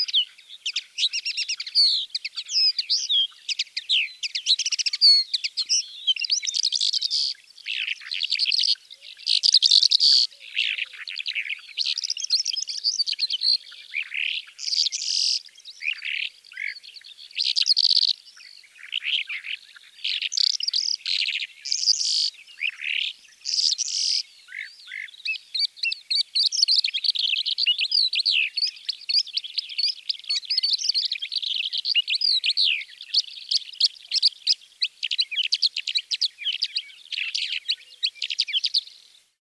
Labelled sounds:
Calandra Lark (Melanocorypha calandra)
- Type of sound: song